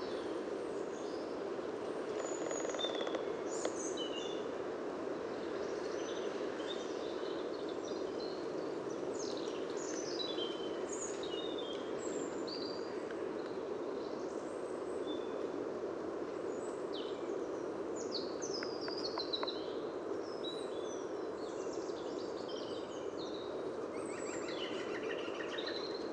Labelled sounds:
European Green Woodpecker (Picus viridis)
- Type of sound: song